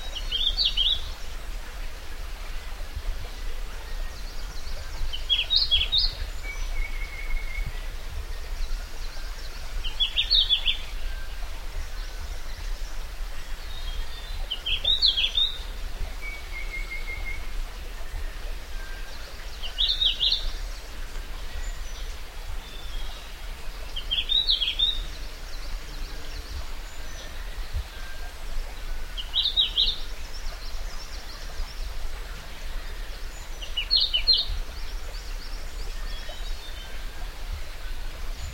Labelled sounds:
Bianchi's Warbler (Phylloscopus valentini)
- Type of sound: song